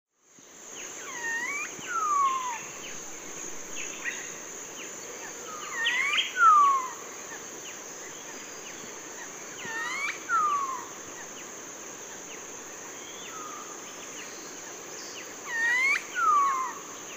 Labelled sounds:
Mao (Gymnomyza samoensis)
- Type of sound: song
- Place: Upolu, Vaisigano Valley, Afiamalu area, Western Samoa
- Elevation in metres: 700
- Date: 2012-07-18 07:59